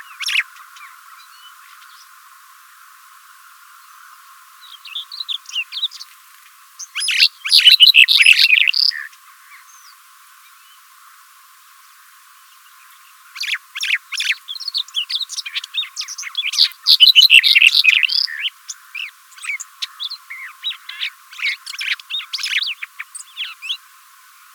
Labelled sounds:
Red-headed Bunting (Emberiza bruniceps)
- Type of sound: song